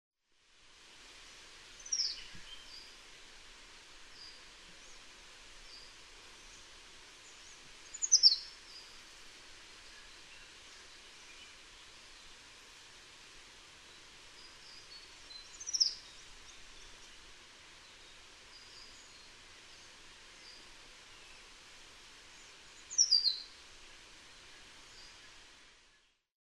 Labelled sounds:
Blue-throated Brown Sunbird (Cyanomitra cyanolaema)
- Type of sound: call
- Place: The Neck, Bwindi NP, Kinkiizi, Kanungu, Western Region, Uganda
- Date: 2022-06-28 09:00